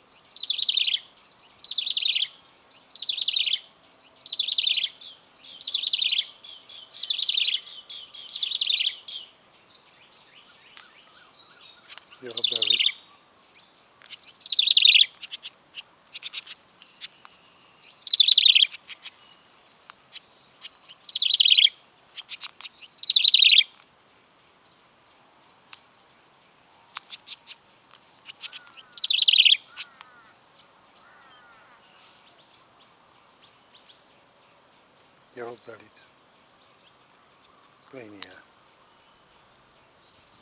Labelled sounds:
Yellow-bellied Prinia (Prinia flaviventris)
- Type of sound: song